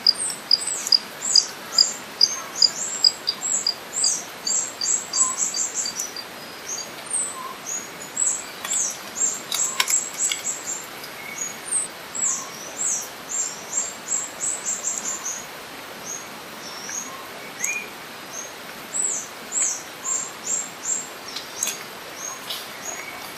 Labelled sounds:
Reddish Hermit (Phaethornis ruber)
- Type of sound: song
- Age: adult
- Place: ESEC de Murici, Murici-AL, Alagoas, Brazil
- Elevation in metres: 600
- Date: 2022-01-12 7:45